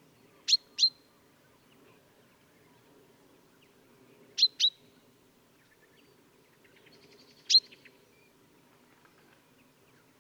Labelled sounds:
Common Chaffinch (Fringilla coelebs)
- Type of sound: call